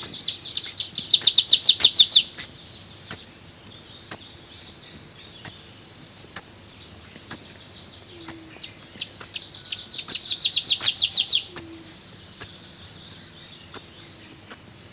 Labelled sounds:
Piura Hemispingus (Sphenopsis piurae)
- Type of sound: dawn song